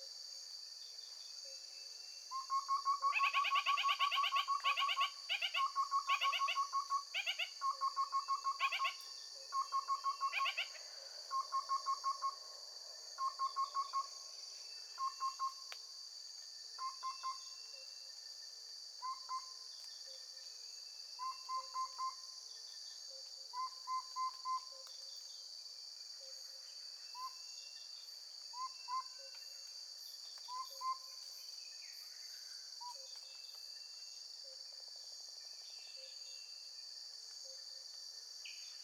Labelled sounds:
White-spotted Flufftail (Sarothrura pulchra)
- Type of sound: song